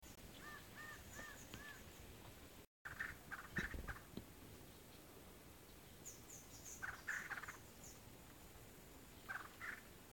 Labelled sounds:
Planalto Slaty Antshrike (Thamnophilus pelzelni)
- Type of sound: alarm call
- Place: Assentamentos no pé da Serra Grande-Pão de Açúcar-alagoas-Brasil, Brazil
- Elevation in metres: 320
- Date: 2012-12-03 08:30